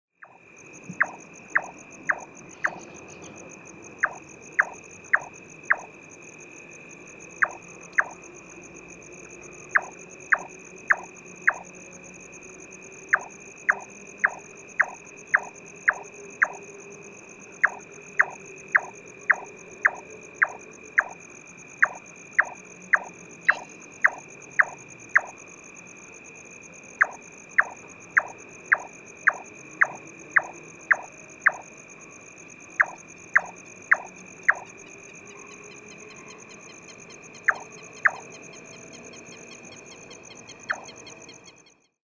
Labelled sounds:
Large-tailed Nightjar (Caprimulgus macrurus)
- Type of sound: song
- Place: Mohan area, Corbett NP buffer zone, Uttarakhand, India
- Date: 2019-04-09 19:00